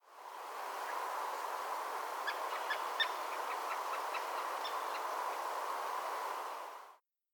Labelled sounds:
Common Tern (Sterna hirundo)
- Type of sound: nocturnal flight call
- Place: Stockholm, Stockholm Municipality, Stockholms län, Sweden
- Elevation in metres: 40
- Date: 2010-05-17 23:00
- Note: 'Kip' calls over Stockholm City at night